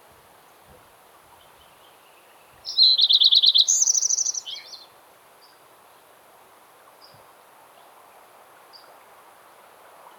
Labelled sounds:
Lincoln's Sparrow (Melospiza lincolnii)
- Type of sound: song